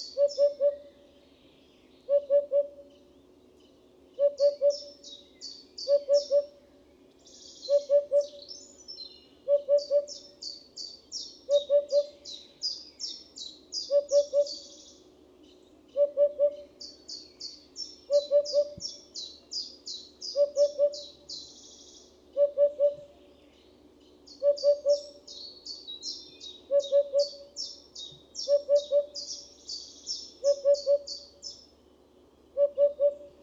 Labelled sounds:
Eurasian Hoopoe (Upupa epops)